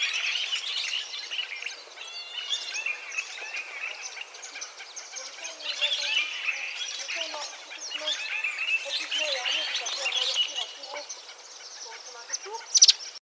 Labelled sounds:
Reunion Bulbul (Hypsipetes borbonicus)